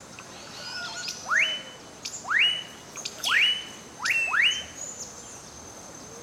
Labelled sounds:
Melodious Blackbird (Dives dives)
- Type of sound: call
- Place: Turrialba, Turrialba, Provincia de Cartago, Costa Rica
- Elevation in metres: 650
- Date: 2018-02-28 14:30